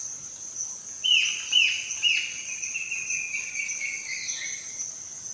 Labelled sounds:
Cocoa Woodcreeper (Xiphorhynchus susurrans)
- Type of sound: song
- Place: Pipeline Road, Soberania National Park, Panama
- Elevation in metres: 70
- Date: 2020-07-11 08:50